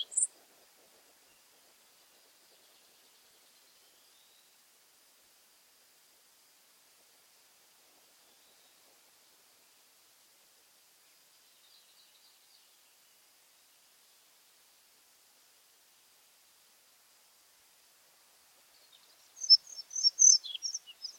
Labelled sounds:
Semicollared Flycatcher (Ficedula semitorquata)
- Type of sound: song